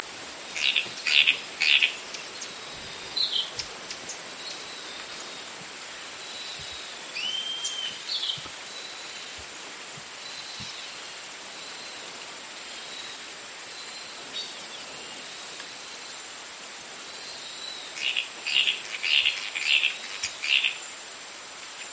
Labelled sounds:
Black-tailed Tityra (Tityra cayana)
- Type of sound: song
- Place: Roura, Beauséjour, French Guiana
- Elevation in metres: 110
- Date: 2018-06-09 17:30